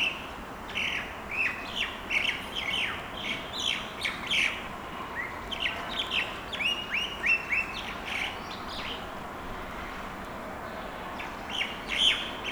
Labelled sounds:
Crested Myna (Acridotheres cristatellus)